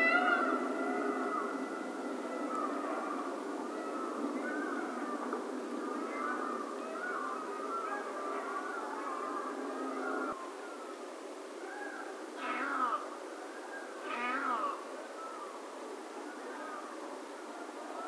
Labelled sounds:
Indian Peafowl (Pavo cristatus)
- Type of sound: call